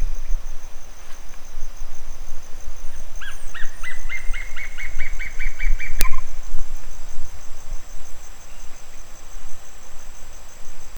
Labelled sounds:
Black Antbird (Cercomacroides serva)
- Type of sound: song